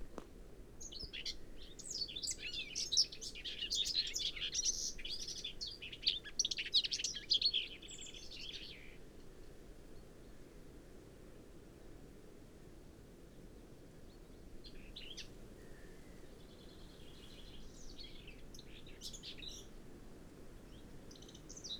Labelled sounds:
Common Whitethroat (Curruca communis)
- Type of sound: song
- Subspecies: communis
- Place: Ryedale District (near West Heslerton), North Yorkshire, England, United Kingdom
- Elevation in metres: 170
- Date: 2023-06-05 06:12